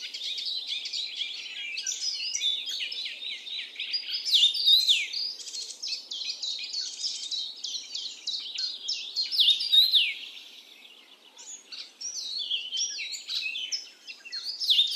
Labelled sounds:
Common Rosefinch (Carpodacus erythrinus)
- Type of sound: song